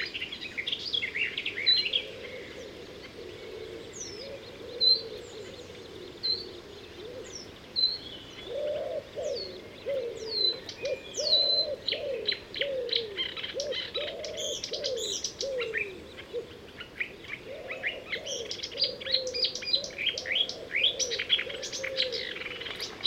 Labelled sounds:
Marsh Warbler (Acrocephalus palustris)
- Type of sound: song